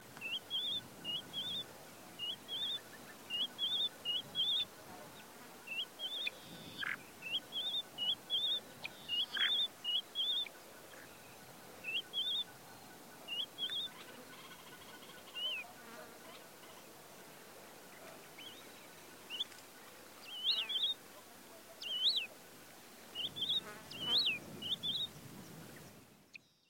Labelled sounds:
Yellow-throated Longclaw (Macronyx croceus)
- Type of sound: song
- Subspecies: croceus
- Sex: male
- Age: adult
- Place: Boléko, Lope, Ogooué-Ivindo, Gabon
- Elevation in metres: 120
- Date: 2024-02-09 08:30